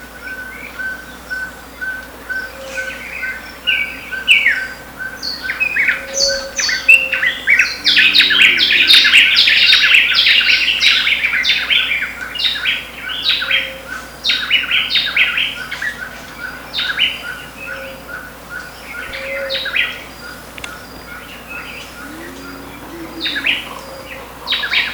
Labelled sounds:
Buff-breasted Wren (Cantorchilus leucotis)